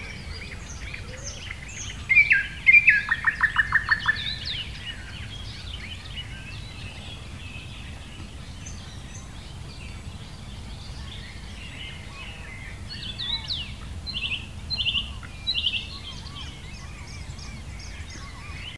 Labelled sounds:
Thrush Nightingale (Luscinia luscinia)
- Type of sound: song